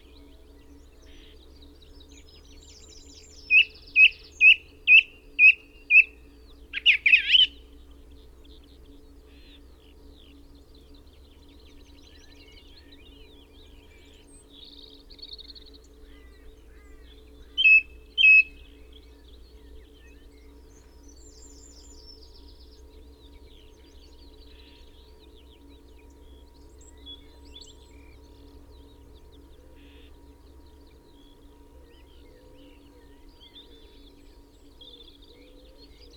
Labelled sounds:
Song Thrush (Turdus philomelos)
- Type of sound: song